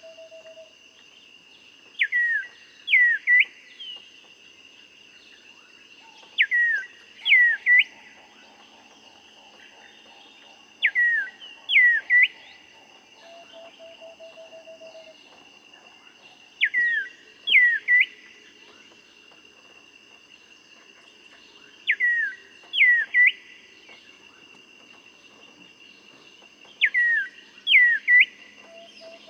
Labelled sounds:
African Emerald Cuckoo (Chrysococcyx cupreus)
- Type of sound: song